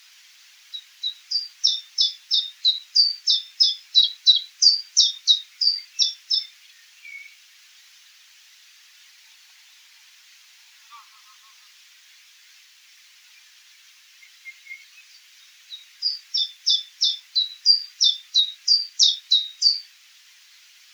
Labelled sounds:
Common Chiffchaff (Phylloscopus collybita)
- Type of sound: song
- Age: adult
- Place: Oslo, Oslo Municipality, Oslo, Norway
- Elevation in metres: 110
- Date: 2023-07-10 09:30